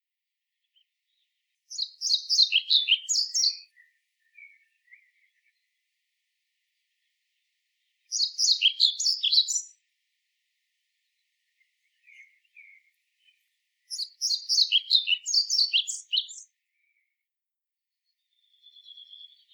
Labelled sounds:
European Pied Flycatcher (Ficedula hypoleuca)
- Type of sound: song
- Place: Zwillbrock, Vreden, Nordrhein-Westfalen, Germany
- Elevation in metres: 30
- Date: 2015-05-15 13:04